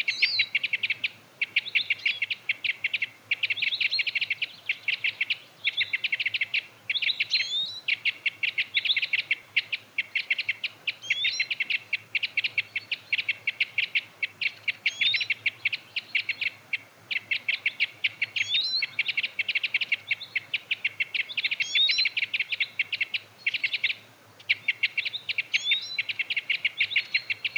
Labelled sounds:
Parrot Crossbill (Loxia pytyopsittacus)
- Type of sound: excitement call